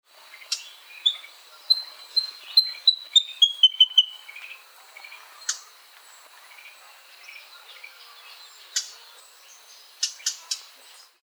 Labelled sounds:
Olive Sunbird (Cyanomitra olivacea)
- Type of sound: call, song
- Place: Bigodi Swamp, southeast of Kibale NP, Bunyoro, Uganda
- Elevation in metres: 1200
- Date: 2015-03-06 07:24
- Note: Habitat: garden, secondary evergreen forest